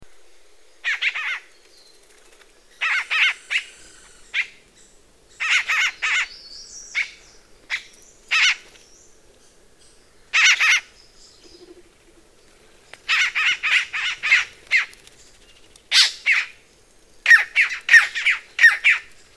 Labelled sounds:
Scarlet-throated Tanager (Compsothraupis loricata)
- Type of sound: call, song
- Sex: female, male
- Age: adult, juvenile
- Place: Lençóis, State of Bahia, Brazil
- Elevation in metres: 360
- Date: 2020-07-26 08:30
- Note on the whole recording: Flock with +- 8 individuals